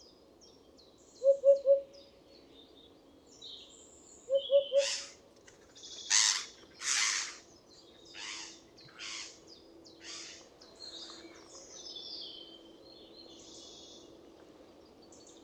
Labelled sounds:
Eurasian Hoopoe (Upupa epops)